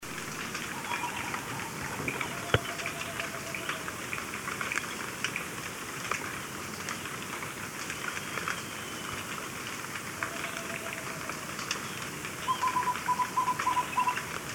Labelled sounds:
White-throated Screech Owl (Megascops albogularis)
- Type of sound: duet
- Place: Azuay: Arenales, right bank of Río Paute, Ecuador
- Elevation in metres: 2400
- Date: 1993-02-13 6:02